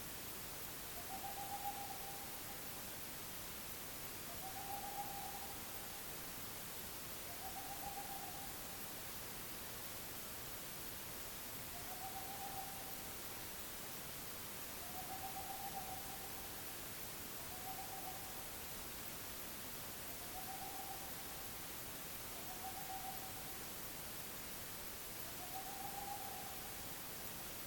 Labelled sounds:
Boreal Owl (Aegolius funereus)